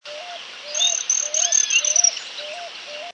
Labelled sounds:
Ochraceous Piculet (Picumnus limae)
- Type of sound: song
- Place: Porteiras, Altinho, Pernambuco, Brazil
- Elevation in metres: 360
- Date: 2005-12-26 08:12
- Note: Caatinga habitat